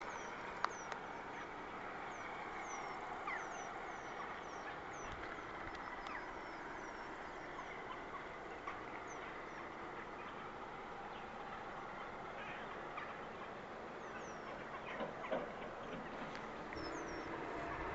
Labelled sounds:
Eurasian Penduline Tit (Remiz pendulinus)
- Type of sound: call
- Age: juvenile
- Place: Novocheboksarsk, gorod Novocheboksarsk, Chuvashia, Russian Federation
- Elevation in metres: 60
- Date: 2013-08-09 10:30